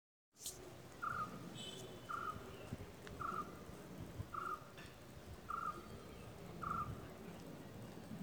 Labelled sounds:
White-cheeked Barbet (Psilopogon viridis)
- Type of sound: call
- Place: Kodaikanal, Dindigul, Tamil Nadu, India
- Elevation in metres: 2100
- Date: 2018-04-29 12:30